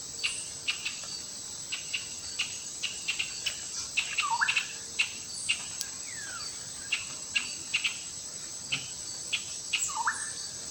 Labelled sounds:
Fasciated Antshrike (Cymbilaimus lineatus)